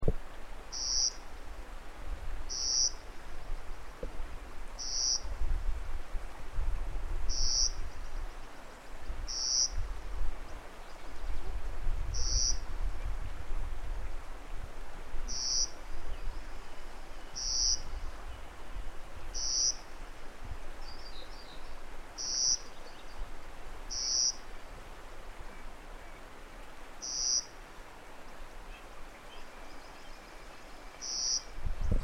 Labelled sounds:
Baikal Bush Warbler (Locustella davidi)
- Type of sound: song
- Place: Lishan NNR - high elevation, China
- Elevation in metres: 2000
- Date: 2023-06-27 18:30